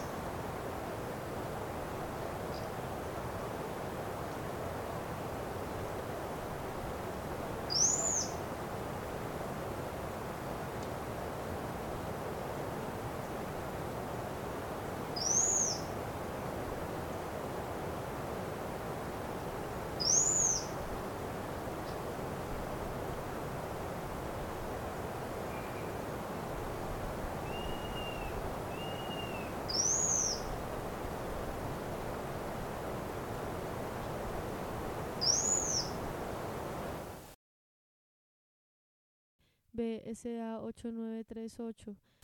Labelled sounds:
Slaty-backed Chat-Tyrant (Ochthoeca cinnamomeiventris)